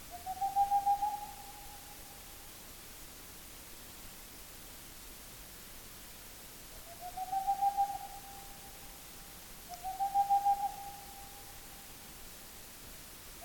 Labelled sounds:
Boreal Owl (Aegolius funereus)
- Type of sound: song